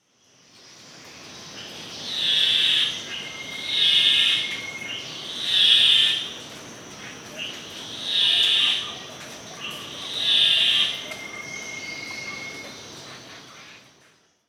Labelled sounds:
Shining Flycatcher (Myiagra alecto)
- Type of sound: song
- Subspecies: wardelli
- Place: Marrdja Boardwalk, Daintree National Park, Queensland, Australia
- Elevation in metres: 20
- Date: 2017-01-17 06:00